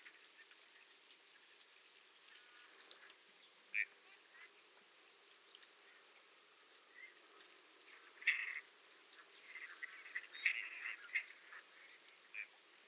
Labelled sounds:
Gadwall (Mareca strepera)
- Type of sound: call